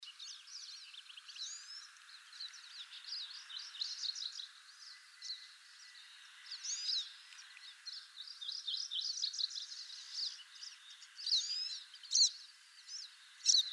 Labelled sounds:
Pine Siskin (Spinus pinus)
- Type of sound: call, flight call, flight song
- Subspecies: pinus
- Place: Cedar Breaks N.M., Utah, United States
- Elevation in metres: 3100
- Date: 2018-06-18 07:08